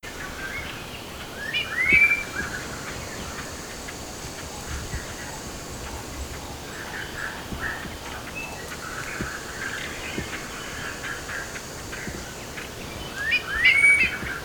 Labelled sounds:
Tanzanian Illadopsis (Illadopsis distans)
- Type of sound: call, song
- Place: Jozani Forest NP, Kusini, Unguja South Region, Tanzania
- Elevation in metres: 20
- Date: 2021-01-31 09:10